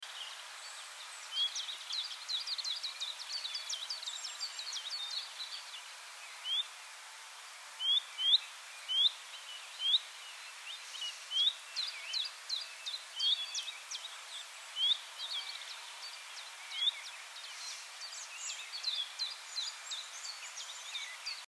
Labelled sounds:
Common Chiffchaff (Phylloscopus collybita)
- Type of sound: call
- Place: Gemeinde Schnifis (near Schnifis), Feldkirch, Vorarlberg, Austria
- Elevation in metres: 700
- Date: 2020-04-04
- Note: pitch of the call rises weekly, Highpass Filter 1000 Hz, plumage olive green but no trace of yellow visible in the field, same individual as in XC615576, in the background two other Chiffchaff singing